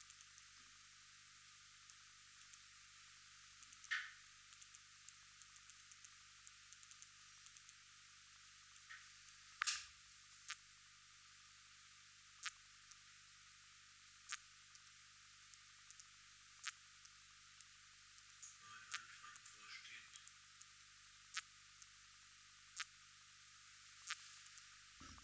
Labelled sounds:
Sickle-bearing Bush-cricket (Phaneroptera falcata)
- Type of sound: calling song